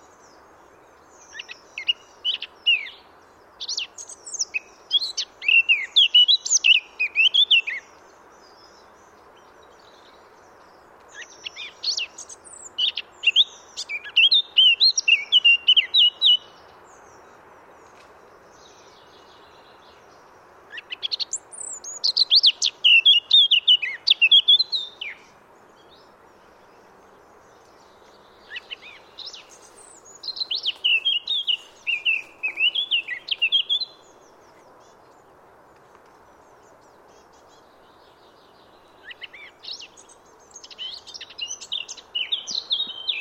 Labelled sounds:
Eurasian Blackcap (Sylvia atricapilla)
- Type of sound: song